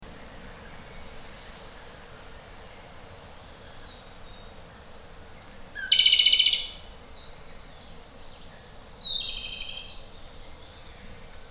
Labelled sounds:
Japanese Robin (Larvivora akahige)
- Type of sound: song
- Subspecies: tanensis
- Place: Miyake-jima, lakeside (3), Japan
- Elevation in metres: 60
- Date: 2012-06-18 11:45
- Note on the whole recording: Mature deciduous woodland, singing from mid canopy. Different birds to XC155755, XC155756, XC155758. At least two individuals singing on this track